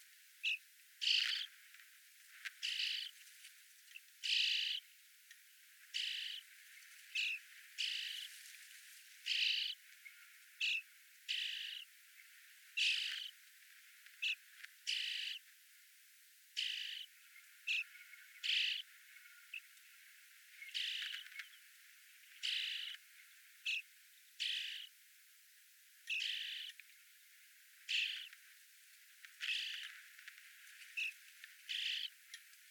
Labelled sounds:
Spotless Starling (Sturnus unicolor)